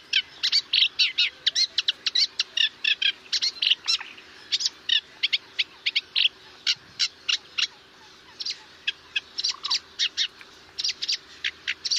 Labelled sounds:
African Reed Warbler (Acrocephalus baeticatus)
- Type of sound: song